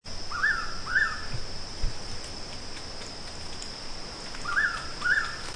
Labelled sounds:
Mangrove Pitta (Pitta megarhyncha)
- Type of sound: song
- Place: Tambon Bang Yai, Amphoe Kra Buri, Chang Wat Ranong, Thailand
- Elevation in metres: 50
- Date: 2018-04-16 16:00